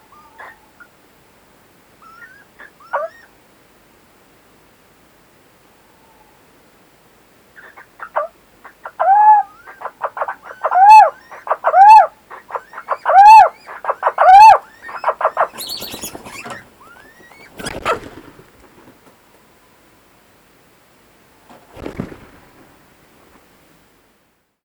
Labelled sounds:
Little Owl (Athene noctua)